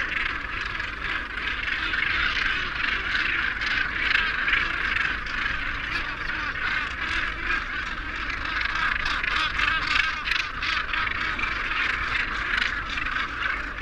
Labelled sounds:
Northern Gannet (Morus bassanus)